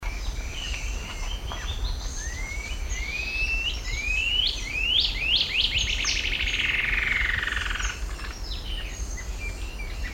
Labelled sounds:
Cinereous Antshrike (Thamnomanes caesius)
- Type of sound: song
- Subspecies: glaucus
- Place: Orellana: 'Maxus' road km 37 (27 km SSE Pompeya), Ecuador
- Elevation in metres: 250
- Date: 1994-07-13